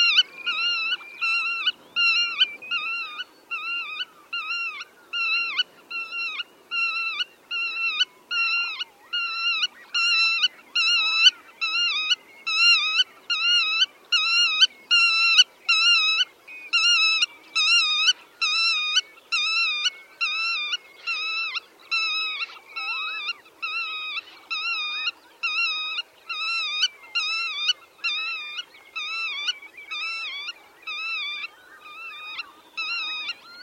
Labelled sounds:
Black-tailed Godwit (Limosa limosa)
- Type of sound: song